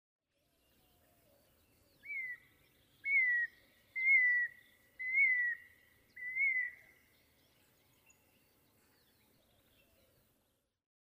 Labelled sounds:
Grey Hawk (Buteo plagiatus)
- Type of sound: call
- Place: Florida Canyon, Pima, Arizona, United States
- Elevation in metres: 1400
- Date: 2015-05-05 06:10